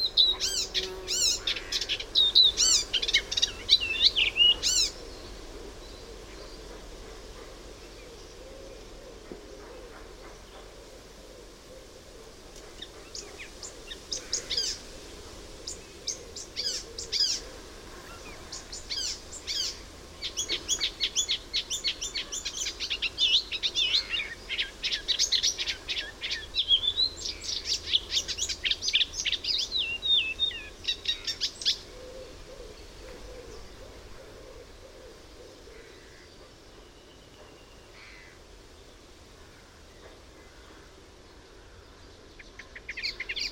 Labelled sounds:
Icterine Warbler (Hippolais icterina)
- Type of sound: song